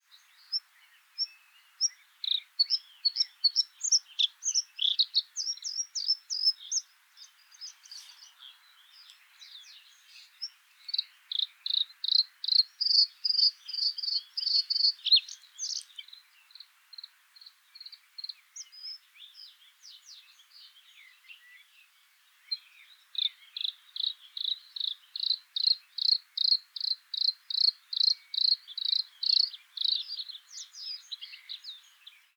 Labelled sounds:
Bluethroat (Luscinia svecica)
- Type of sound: song
- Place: Groß-Gerau (near Büttelborn), Darmstadt, Hessen, Germany
- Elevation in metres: 90
- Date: 2021-05-30 06:00